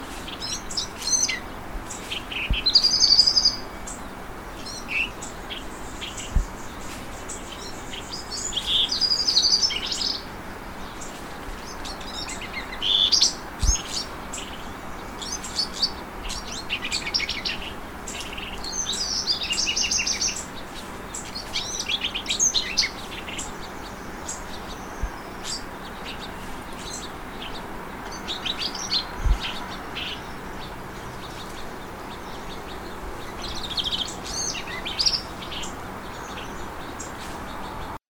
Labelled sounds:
Bewick's Wren (Thryomanes bewickii)